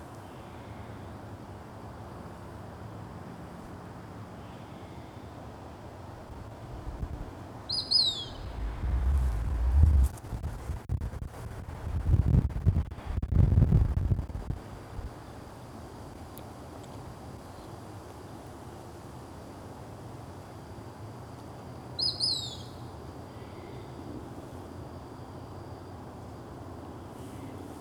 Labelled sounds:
Mississippi Kite (Ictinia mississippiensis)
- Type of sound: call